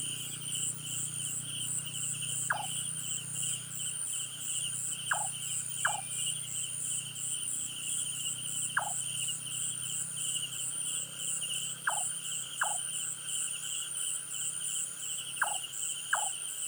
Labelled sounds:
Large-tailed Nightjar (Caprimulgus macrurus)
- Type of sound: song